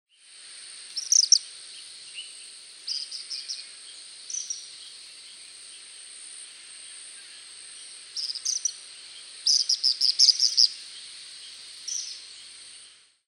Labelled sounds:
African Palm Swift (Cypsiurus parvus)
- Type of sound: call
- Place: Amani nature reserve, Tanga, Tanzania
- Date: 2019-11-04 11:30